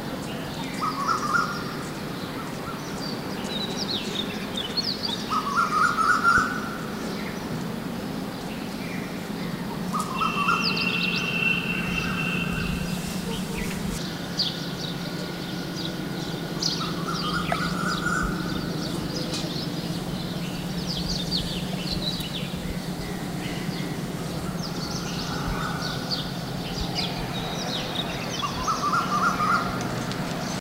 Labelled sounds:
Asian Koel (Eudynamys scolopaceus)
- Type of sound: song